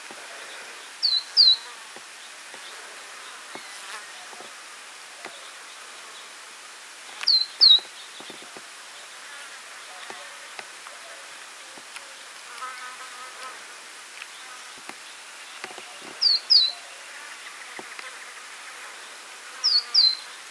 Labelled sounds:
Verdin (Auriparus flaviceps)
- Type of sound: song
- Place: Tucson, Pima County, Arizona, United States
- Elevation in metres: 800
- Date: 2020-04-25 17:30
- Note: Used high pass filter, normalized. Vegetation includes saguaro, prickly pear, chaparral (Larrea tridentata), jojoba, mesquite, palo verde. Temperature approximately 90 degrees F, sunny